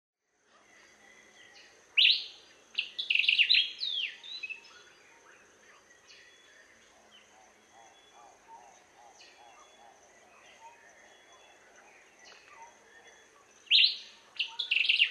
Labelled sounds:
Sombre Greenbul (Andropadus importunus)
- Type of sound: song
- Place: St Lucia area, Kwazulu-Natal, South Africa
- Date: 2014-11-01 17:00